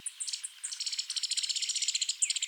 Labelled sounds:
Cirl Bunting (Emberiza cirlus)
- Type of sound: alarm call, call, conflict call, flight call
- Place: Forêt Domaniale des Trois Pignons (near Arbonne-la-Forêt), Seine-et-Marne, Île-de-France, France
- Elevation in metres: 70
- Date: 2019-02-23 08:00